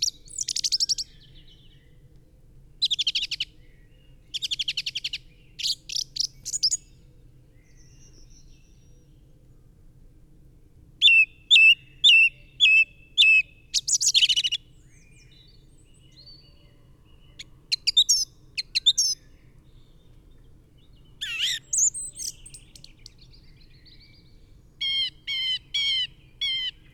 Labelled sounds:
Song Thrush (Turdus philomelos)
- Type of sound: song